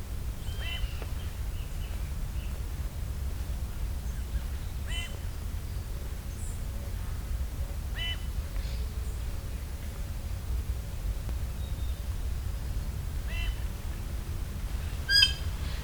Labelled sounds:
White-naped Jay (Cyanocorax cyanopogon)
- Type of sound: call
- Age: adult
- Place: Reserva do Setor Sítio de Recreio Caraíbas-Goiânia, Goiás, Brazil
- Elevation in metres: 750
- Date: 2023-01-24 8:57
- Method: in the hand